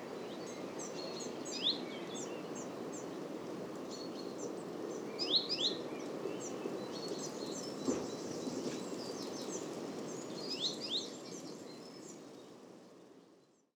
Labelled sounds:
Common Chaffinch (Fringilla coelebs)
- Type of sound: song